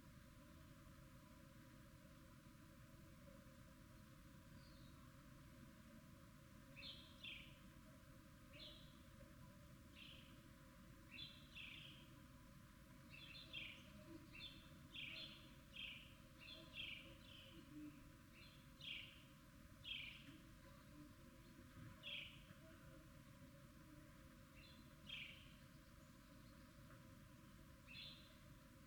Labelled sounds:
House Sparrow (Passer domesticus)